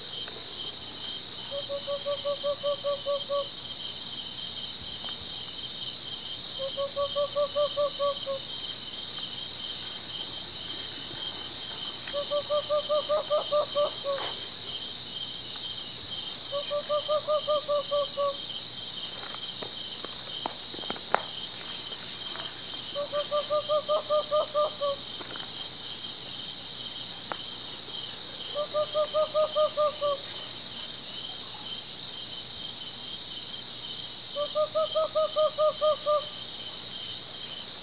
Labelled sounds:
Whiskered Screech Owl (Megascops trichopsis)
- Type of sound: song
- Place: Cola de Caballo area, Nuevo Leon, Mexico
- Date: 2000-05-29 20:00
- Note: ID certainty 100%. (Archiv. tape 101 side A track 53 seq. A)